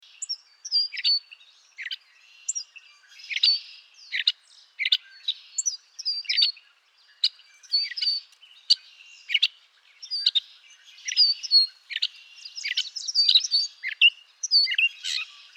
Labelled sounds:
Grey Catbird (Dumetella carolinensis)
- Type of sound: call, imitation, song
- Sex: male
- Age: adult
- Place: Tawas Point State Park (near East Tawas), Iosco County, Michigan, United States
- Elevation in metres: 180
- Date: 2023-05-17 17:18
- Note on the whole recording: the Catbird seemed to be imitating Red-winged Blackbirds, not surprising given that it was living in a small colony of them audible in the background; interval shortened at 0:52; vocalizing from low inside a willow, 2 m up, joining another bird lower down at the end